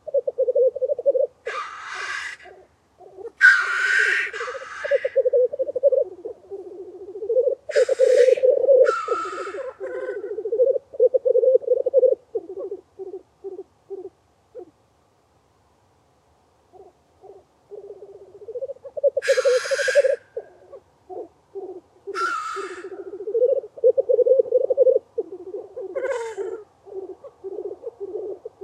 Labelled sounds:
Black Grouse (Lyrurus tetrix)
- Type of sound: song